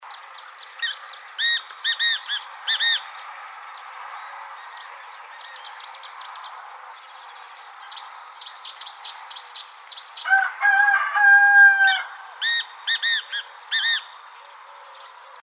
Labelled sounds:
Black Francolin (Francolinus francolinus)
- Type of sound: song
- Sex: male
- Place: Akamas Peninsula NP, Paphos, Cyprus
- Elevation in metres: 300
- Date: 2022-04-22 11:00